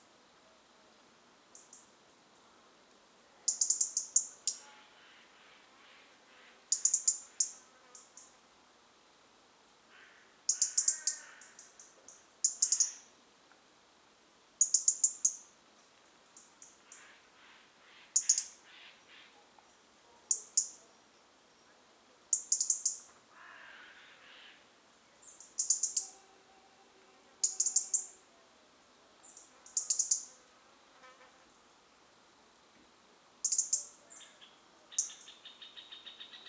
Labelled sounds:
European Robin (Erithacus rubecula)
- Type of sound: call